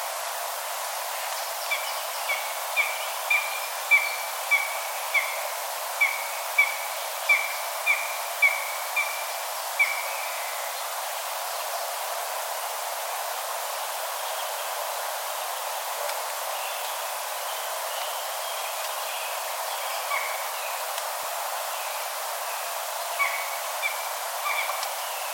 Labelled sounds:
Northern Goshawk (Accipiter gentilis)
- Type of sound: call
- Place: Pau, Pyrénées-Atlantiques, Aquitaine, France
- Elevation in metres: 220
- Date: 2015-03-03 10:30